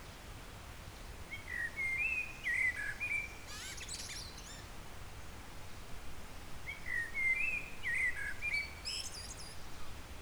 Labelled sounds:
Common Blackbird (Turdus merula)
- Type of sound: song